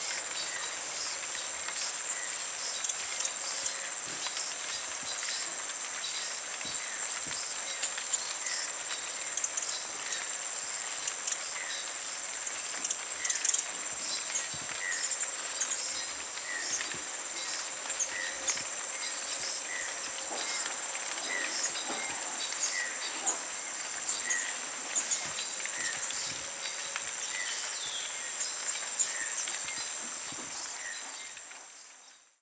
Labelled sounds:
Turquoise Tanager (Tangara mexicana)
- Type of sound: call